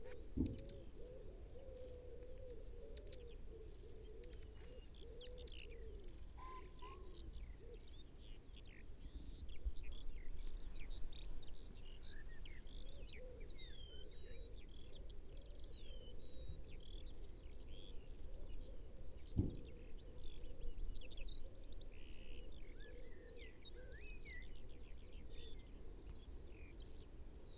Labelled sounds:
Long-tailed Tit (Aegithalos caudatus)
- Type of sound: call